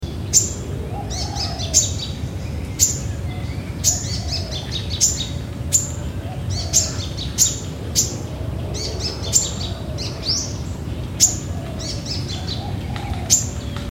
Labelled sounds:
Brown-throated Sunbird (Anthreptes malacensis)
- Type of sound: call
- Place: Tambon Bang Kachao, Amphoe Phra Pradaeng, Chang Wat Samut Prakan, Thailand
- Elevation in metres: 0
- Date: 2016-08-29 09:00